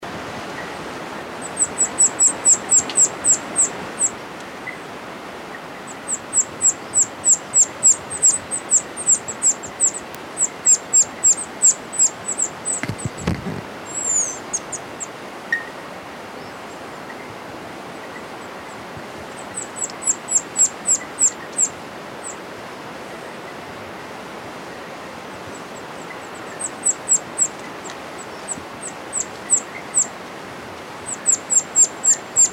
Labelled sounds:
Masked Mountain Tanager (Tephrophilus wetmorei)
- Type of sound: song?
- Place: Morona-Santiago: Quebrada Galgalán, Ecuador
- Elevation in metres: 3365
- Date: 1993-05-30 14:15